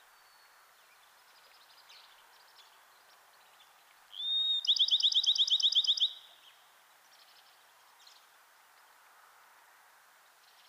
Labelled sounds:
Bachman's Sparrow (Peucaea aestivalis)
- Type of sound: song